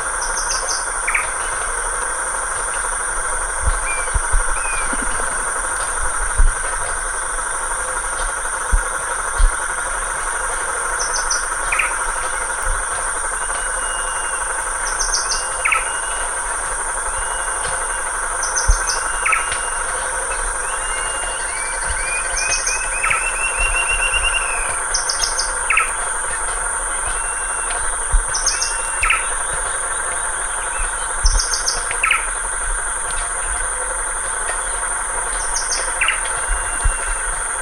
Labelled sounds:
Greater Ani (Crotophaga major)
- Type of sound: song